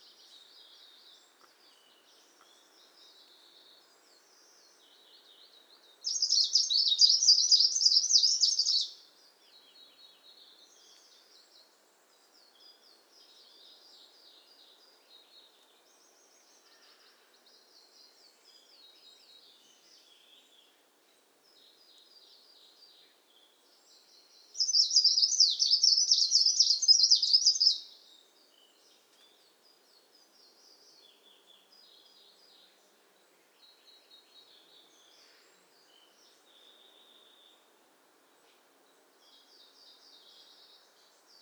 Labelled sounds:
Two-barred Warbler (Phylloscopus plumbeitarsus)
- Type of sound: song